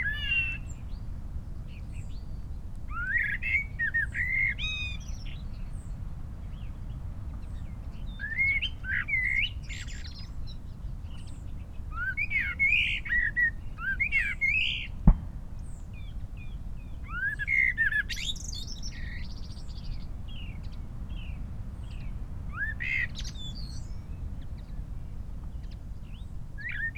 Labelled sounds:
Common Blackbird (Turdus merula)
- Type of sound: song